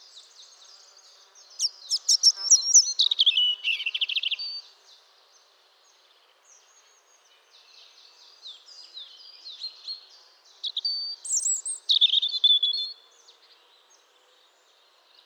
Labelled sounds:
European Robin (Erithacus rubecula)
- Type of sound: song